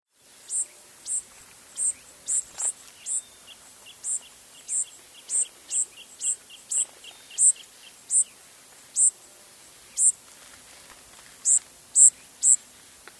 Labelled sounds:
Black-chinned Sparrow (Spizella atrogularis)
- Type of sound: begging call
- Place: Kitchen Creek Rd, south section, Cleveland National Forest, San Diego County, California, United States
- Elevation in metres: 1300
- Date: 2021-06-26 06:55